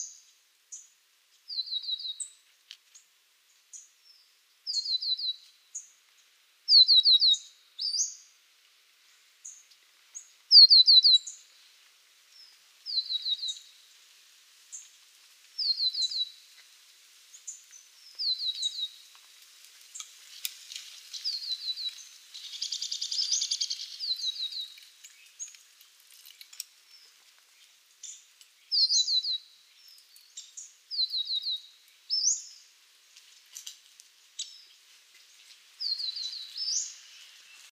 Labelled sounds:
Pacific-slope Flycatcher (Empidonax difficilis)
- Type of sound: call